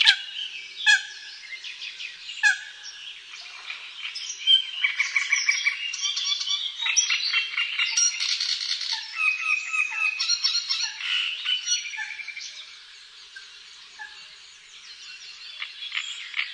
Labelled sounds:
Great Reed Warbler (Acrocephalus arundinaceus)
- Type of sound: song